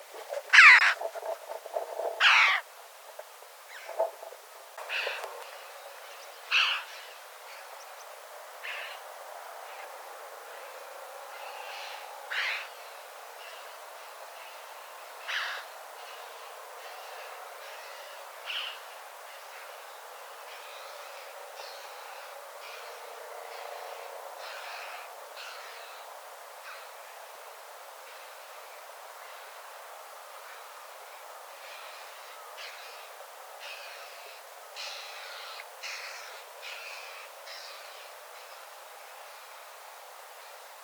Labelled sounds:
Red-billed Chough (Pyrrhocorax pyrrhocorax)
- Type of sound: call
- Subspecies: pyrrhocorax
- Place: Bray Head, Kerry, Ireland
- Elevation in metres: 120
- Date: 2013-08-26 15:22
- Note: several birds calling in flight